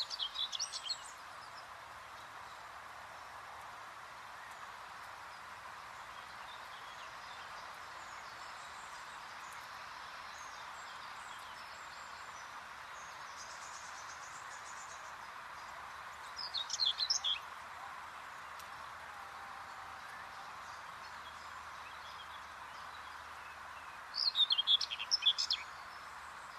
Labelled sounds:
Common Whitethroat (Curruca communis)